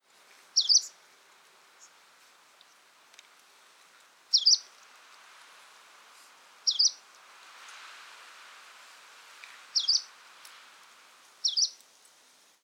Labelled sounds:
Hume's Leaf Warbler (Phylloscopus humei)
- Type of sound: call
- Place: Rheingau-Taunus-Kreis (near Walluf), Darmstadt, Hessen, Germany
- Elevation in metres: 100
- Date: 2019-12-08 13:00